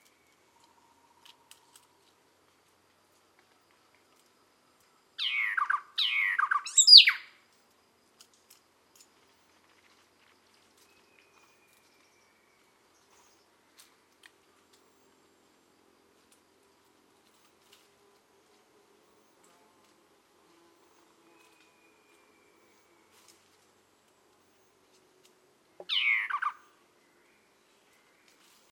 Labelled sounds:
Moustached Wren (Pheugopedius genibarbis)
- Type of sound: song